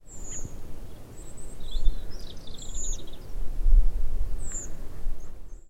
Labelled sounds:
Redwing (Turdus iliacus)
- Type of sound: call
- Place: Inishbofin, County Galway, Ireland
- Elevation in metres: 20
- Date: 2013-10-24 10:00
- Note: Three standard 'zeep' calls from three Redwings perched on overhead wires. The birds flew as soon as the calls were made. An annoying breeze distorted several louder calls and made them unusable. The three calls on this recording were the final deliveries and are not very loud. Nonetheless, the 'high-pitched penetrating hiss' that is typical of Redwing can be appreciated. The first call is before the end of the first second; the second is just before the third second [listen from 0:02] and the final weak call comes after 0:04. I will try for a better recording!